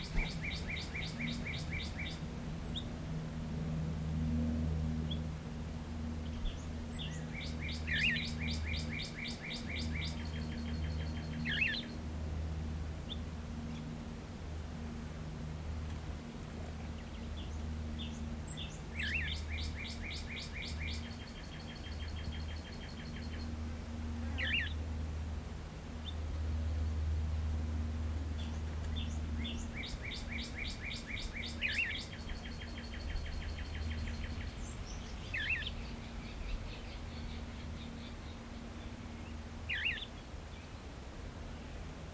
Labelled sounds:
Northern Cardinal (Cardinalis cardinalis)
- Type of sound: song
- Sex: male
- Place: Bill Williams River National Wildlife Refuge--gate to Kohen Ranch, La Paz County, Arizona, United States
- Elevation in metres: 160
- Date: 2019-04-15 16:08
- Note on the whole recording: Same bird as XC475879 and XC475880